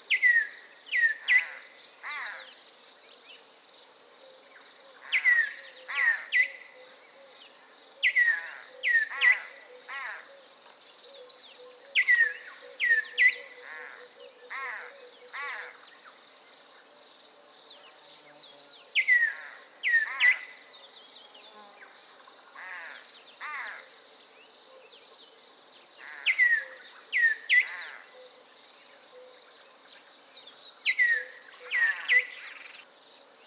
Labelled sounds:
African Emerald Cuckoo (Chrysococcyx cupreus)
- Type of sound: song